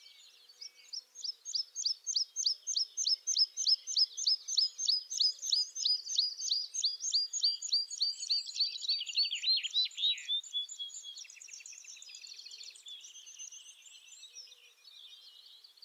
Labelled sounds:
Meadow Pipit (Anthus pratensis)
- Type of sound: song
- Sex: male
- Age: adult
- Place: Ireland, Cork, County Cork
- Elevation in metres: 260
- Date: 2020-06-01 05:30